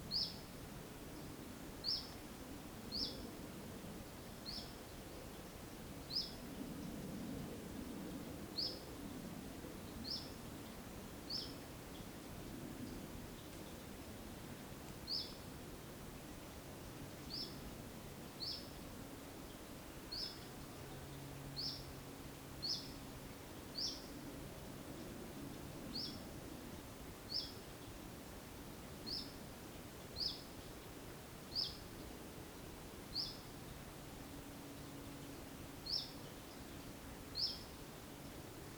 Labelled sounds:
Common Chiffchaff (Phylloscopus collybita)
- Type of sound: call